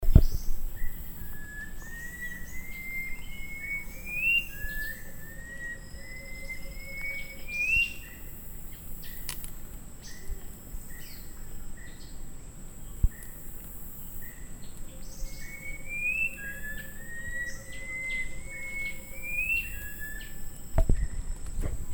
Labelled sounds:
Sooty-capped Babbler (Malacopteron affine)
- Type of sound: song
- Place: Geragai, Kabupaten Tanjung Jabung Timur, Jambi, Indonesia
- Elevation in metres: 20
- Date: 2018-10-03 08:30
- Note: Habitat: peatland forest